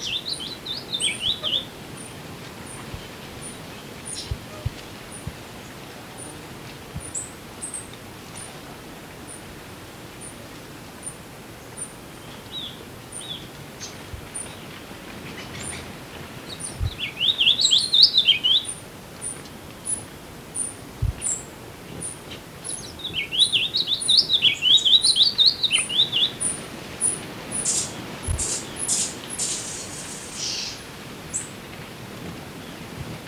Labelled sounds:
Brown-capped Vireo (Vireo leucophrys)
- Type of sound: song